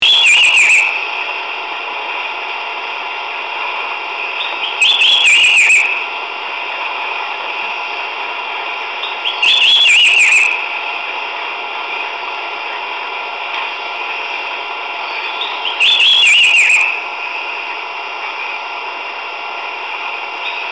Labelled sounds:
Rufous-backed Sibia (Leioptila annectens)
- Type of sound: call
- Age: adult
- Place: Nawngmun (near Gawai), Putao, Kachin, Myanmar
- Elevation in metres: 1100
- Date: 2009-03-19 11:00